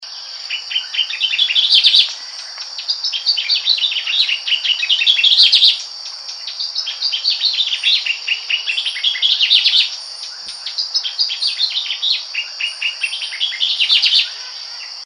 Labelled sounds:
Two-banded Warbler (Myiothlypis bivittata)
- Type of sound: song
- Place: Entre Rios, Paraiso del Tordo, Tarija, Bolivia
- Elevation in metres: 1150
- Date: 2005-02-25 6:45